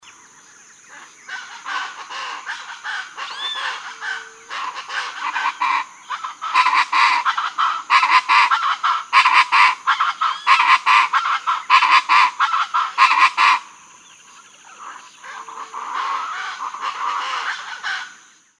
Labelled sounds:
Chaco Chachalaca (Ortalis canicollis)
- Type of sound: duet, song
- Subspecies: pantanalensis
- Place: Passo do Lontra, Pantanal de Miranda, MS, Brazil
- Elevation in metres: 90
- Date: 2000-01-15 07:58
- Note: Fazenda Santa Clara. Scattered clumps of trees in cerrado converted to pasture